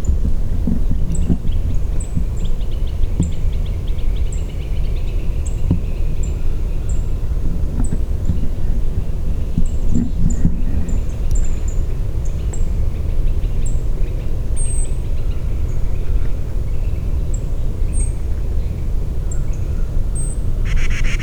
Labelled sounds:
Carolina Chickadee (Poecile carolinensis)
- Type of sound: call